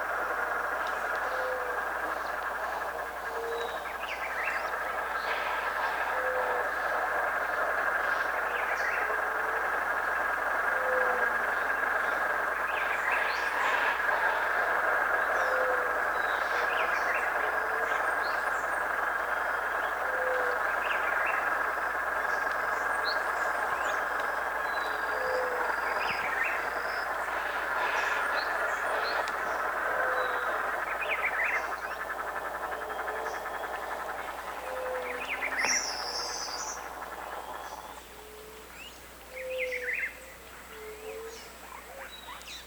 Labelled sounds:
Greater Ani (Crotophaga major)